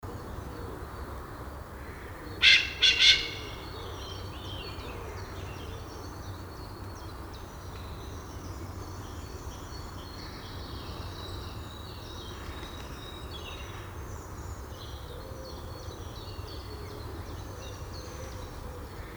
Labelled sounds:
Lady Amherst's Pheasant (Chrysolophus amherstiae)
- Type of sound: call
- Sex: male
- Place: Central Bedfordshire, England, United Kingdom
- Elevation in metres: 100
- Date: 1995-04-24 06:50
- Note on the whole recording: Lady A soundscape ... parabolic ... not filtered ... no idea of the current status of this species